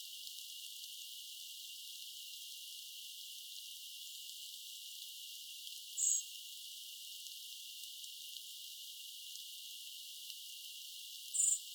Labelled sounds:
Common Blackbird (Turdus merula)
- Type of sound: flight call